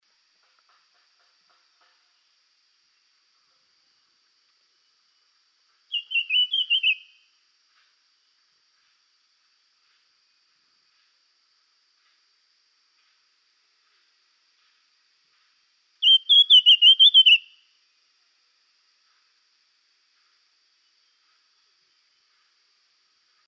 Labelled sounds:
Dusky Fulvetta (Schoeniparus brunneus)
- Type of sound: song
- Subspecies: weigoldi
- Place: Wannian Temple, Emei Shan, Leshan Shi, Sichuan Sheng, China
- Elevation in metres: 1500
- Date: 2007-06-21 17:00